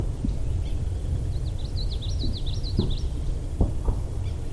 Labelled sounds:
Common Yellowthroat (Geothlypis trichas)
- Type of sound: song
- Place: Wood Buffalo (near Fort McMurray), Division No. 16, Alberta, Canada
- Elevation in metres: 260
- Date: 2015-05-30 22:30